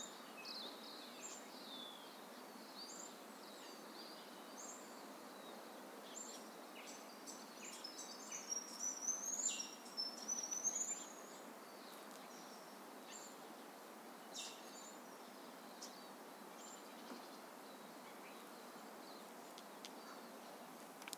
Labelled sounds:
Silvereye (Zosterops lateralis)